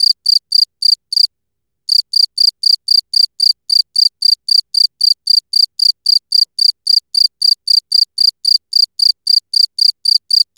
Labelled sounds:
Field Cricket (Gryllus campestris)
- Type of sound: calling song